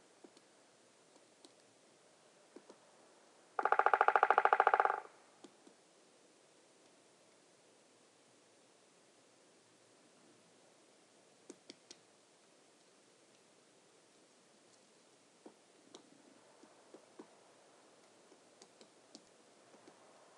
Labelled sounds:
Eurasian Three-toed Woodpecker (Picoides tridactylus)
- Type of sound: drumming